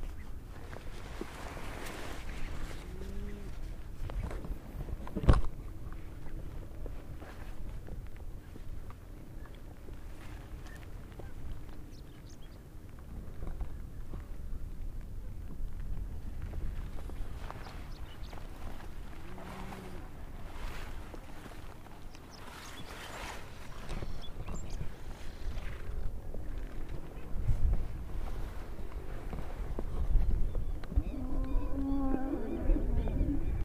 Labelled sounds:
Hellmayr's Pipit (Anthus hellmayri)
- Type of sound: song